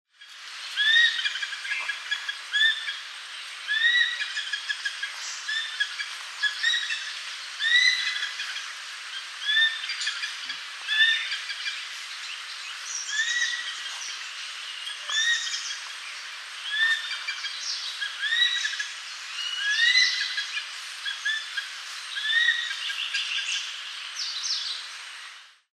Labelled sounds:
Changeable Hawk-Eagle (Nisaetus cirrhatus)
- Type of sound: call
- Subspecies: cirrhatus
- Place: Chinnar Wildlife Sanctuary--Chinnar, Tiruppur County, Tamil Nadu, India
- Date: 2017-04-16 10:00